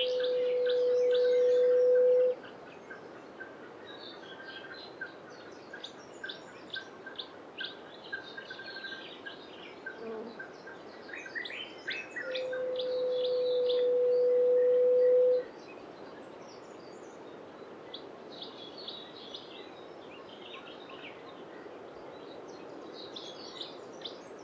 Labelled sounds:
Buff-spotted Flufftail (Sarothrura elegans)
- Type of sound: call